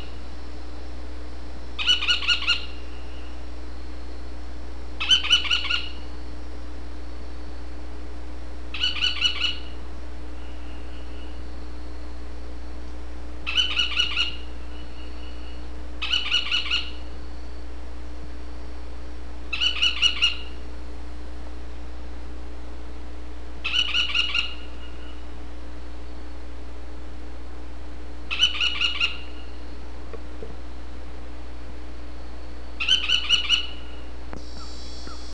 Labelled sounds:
White-eyed Foliage-gleaner (Automolus leucophthalmus)
- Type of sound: alarm call